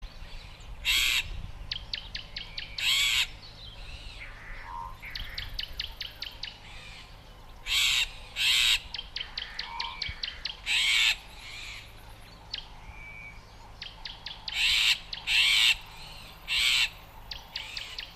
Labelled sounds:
Meves's Starling (Lamprotornis mevesii)
- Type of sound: call
- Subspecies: mevesii
- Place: Save Valley Conservancy, Zimbabwe
- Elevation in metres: 550
- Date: 2013-03-25 09:30